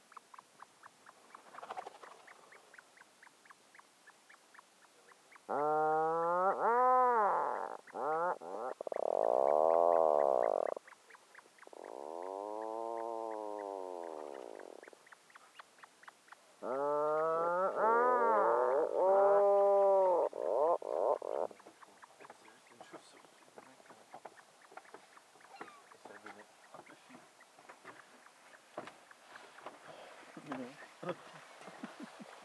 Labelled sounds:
Atlantic Puffin (Fratercula arctica)